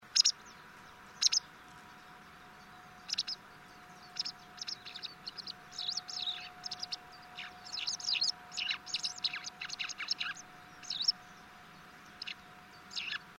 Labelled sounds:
White Wagtail (Motacilla alba)
- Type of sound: call, song
- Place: Pantà de l'Arrós, Segrià, Catalunya, Spain
- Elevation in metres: 240
- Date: 2016-03-23 08:59